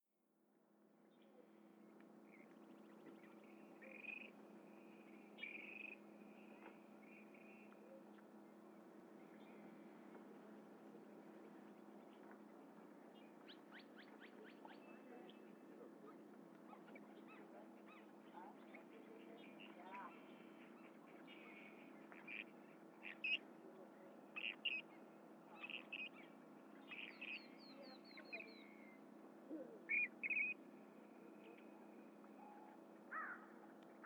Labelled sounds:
Western Grebe (Aechmophorus occidentalis)
- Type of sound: call, song
- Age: adult
- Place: Santa Margarita Lake, San Luis Obispo, California, United States
- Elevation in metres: 400
- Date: 2020-02-09 8:35
- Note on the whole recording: Interesting call at 3:32.0 . Mallard taking wing from water and calling at 4:56 .Recorded with Sennheiser ME 62 mic, in a 24 inch Roché Parabola, with a Marantz PMD 661 digital recorder